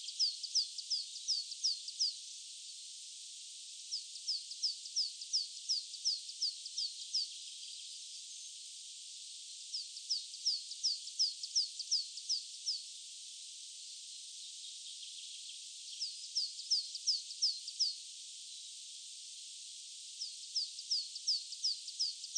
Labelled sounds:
Coal Tit (Periparus ater)
- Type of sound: song